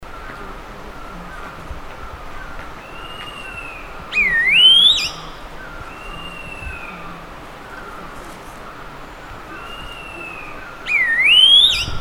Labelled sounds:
Blue-winged Laughingthrush (Trochalopteron squamatum)
- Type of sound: call, song
- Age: adult
- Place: Gedu, Chukha, Bhutan
- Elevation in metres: 2000
- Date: 2019-11-01 11:00